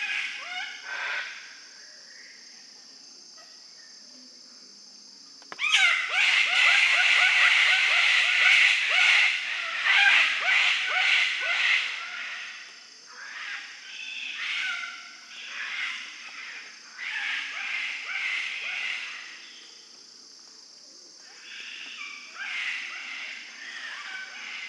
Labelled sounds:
Sulphur-crested Cockatoo (Cacatua galerita)
- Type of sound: call